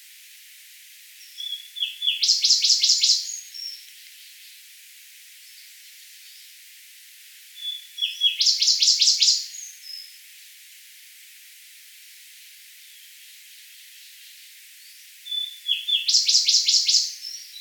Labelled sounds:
Cinnamon Bracken Warbler (Bradypterus cinnamomeus)
- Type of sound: song